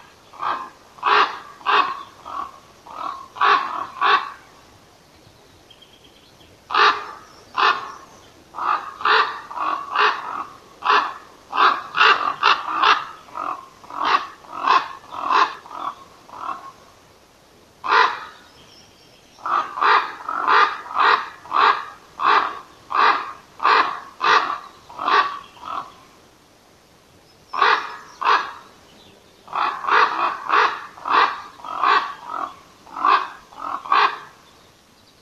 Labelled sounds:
Northern Raven (Corvus corax)
- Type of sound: call